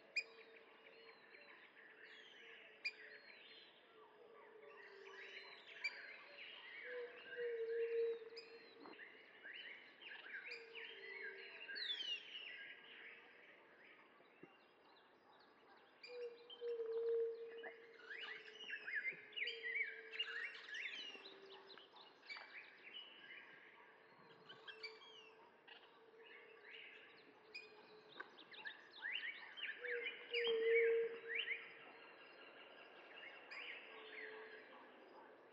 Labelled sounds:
White-tipped Dove (Leptotila verreauxi)
- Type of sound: song